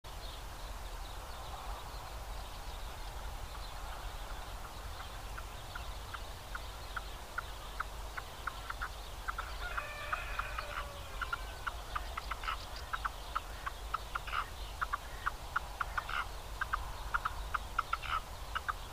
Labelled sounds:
Red-legged Partridge (Alectoris rufa)
- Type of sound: song
- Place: espartinas, sevilla, andalucía, Spain
- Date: 2017-01-07